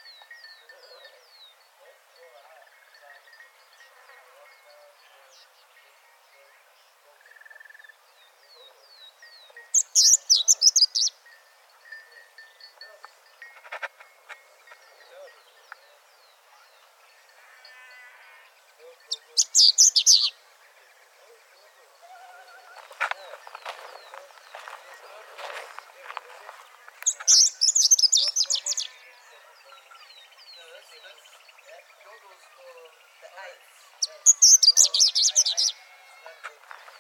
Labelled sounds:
Foxy Lark (Calendulauda alopex)
- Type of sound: song